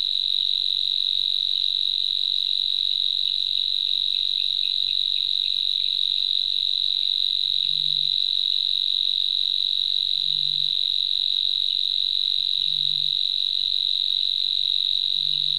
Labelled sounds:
Savi's Warbler (Locustella luscinioides)
- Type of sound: song